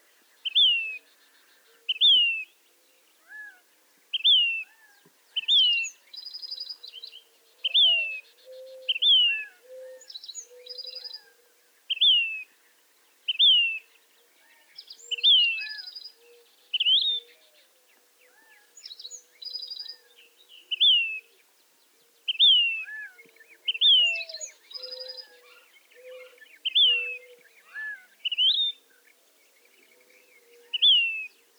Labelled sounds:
Say's Phoebe (Sayornis saya)
- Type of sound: song